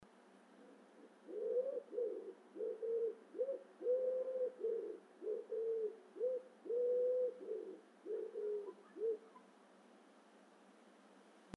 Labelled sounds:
Common Wood Pigeon (Columba palumbus)
- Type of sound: song
- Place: Ronsahler Loh, Nordrhein-Westfalen, Germany
- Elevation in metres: 360
- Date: 2019-06-02
- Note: Editing: High-pass filter, some amplification. Equipment: Olympus LS-12 digital recorder with internal microphone